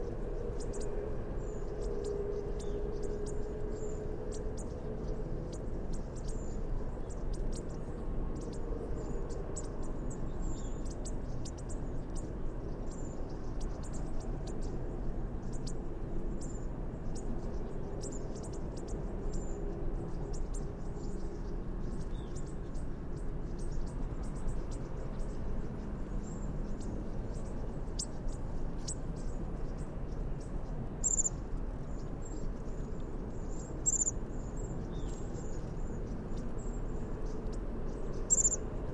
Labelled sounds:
American Bushtit (Psaltriparus minimus)
- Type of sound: call
- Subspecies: personatus
- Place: Mx, Distrito Federal, Xochimilco, Mexico
- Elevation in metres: 2200
- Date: 2015-11-14 09:30